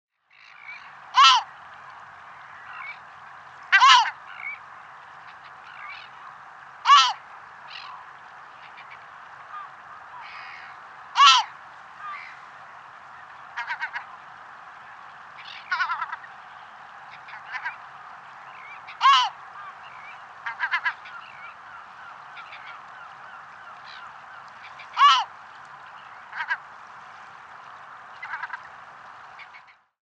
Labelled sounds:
European Herring Gull (Larus argentatus)
- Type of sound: call
- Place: Nummer Een, Zeeland, Netherlands
- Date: 2011-04-16